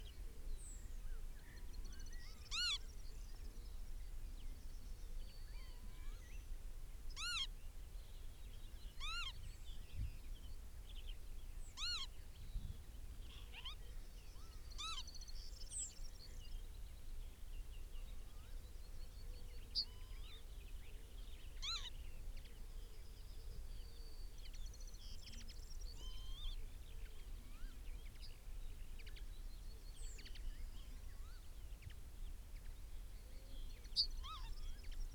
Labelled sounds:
Northern Lapwing (Vanellus vanellus)
- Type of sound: call
- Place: Ryedale District (near Helperthorpe), North Yorkshire, England, United Kingdom
- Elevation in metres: 80
- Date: 2013-05-19 06:15